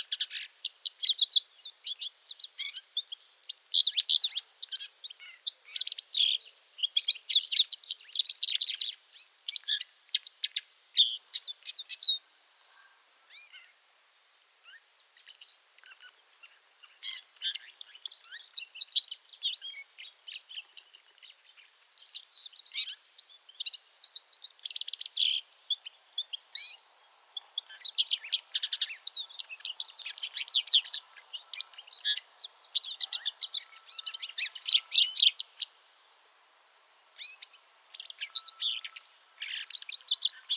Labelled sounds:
Lawrence's Goldfinch (Spinus lawrencei)